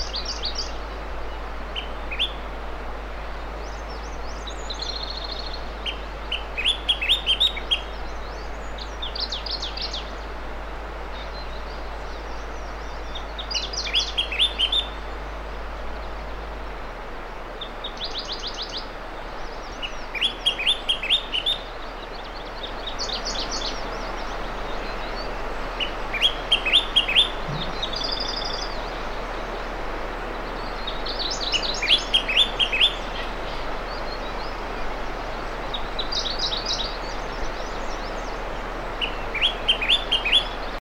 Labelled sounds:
Collared Finchbill (Spizixos semitorques)
- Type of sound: song